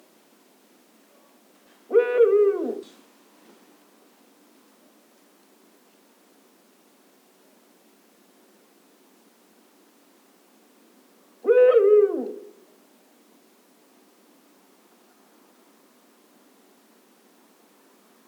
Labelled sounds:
Eurasian Eagle-Owl (Bubo bubo)
- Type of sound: song
- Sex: female
- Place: Torrita di Siena, Provincia di Siena, Toscana, Italy
- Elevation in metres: 340
- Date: 2017-03-13 02:00